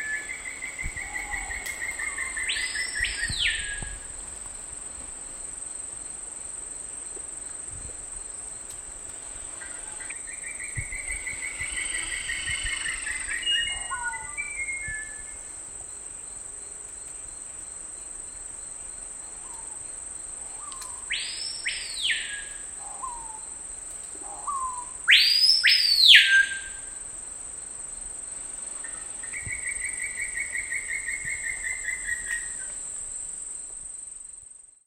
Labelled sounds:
Screaming Piha (Lipaugus vociferans)
- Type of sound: song